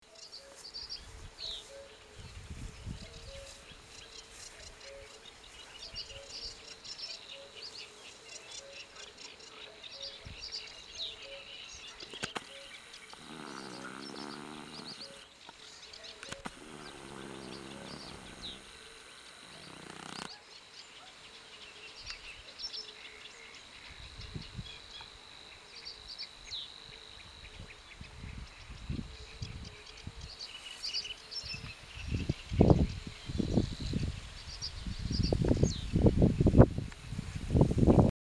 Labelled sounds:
Common Reed Bunting (Emberiza schoeniclus)
- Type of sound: song
- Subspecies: ukrainae
- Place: Toky, Pidvolochys'kyi district, Ternopil's'ka oblast, Ukraine
- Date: 2020-06-07 20:45